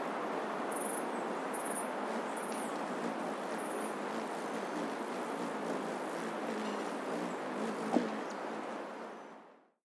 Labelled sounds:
Spangled Coquette (Lophornis stictolophus)
- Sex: female
- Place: Copalinga Lodge (Zamora - Zamora Chinchipe), Ecuador
- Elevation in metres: 950
- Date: 2014-12-30 13:00
- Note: wing noise, same bird as XC208697